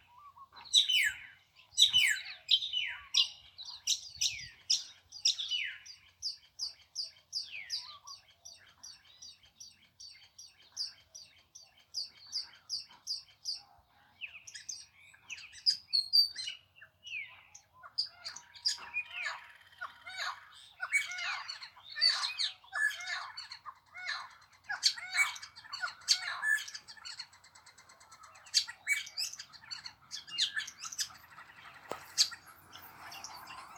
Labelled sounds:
Australasian Figbird (Sphecotheres vieilloti)